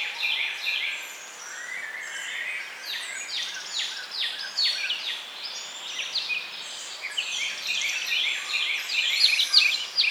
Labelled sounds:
Mourning Warbler (Geothlypis philadelphia)
- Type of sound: song